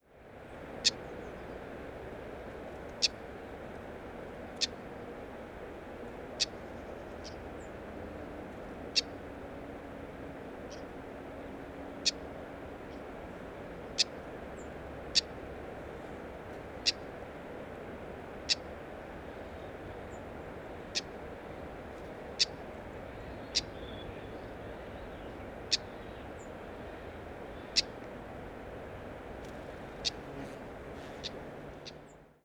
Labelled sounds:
Marmora's Warbler (Curruca sarda)
- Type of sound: alarm call
- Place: Vallée de Tavignano, Corsica, France
- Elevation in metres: 550
- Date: 2014-09-27 08:59